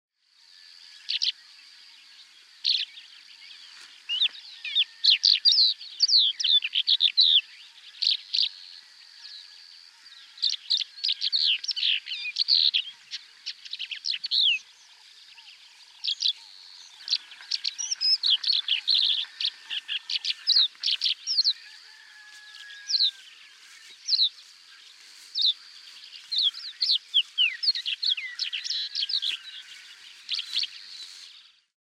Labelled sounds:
Somali Short-toed Lark (Alaudala somalica)
- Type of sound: call, song
- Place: Liben plain, Ethiopia
- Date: 2015-12-13 8:00
- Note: During long display flight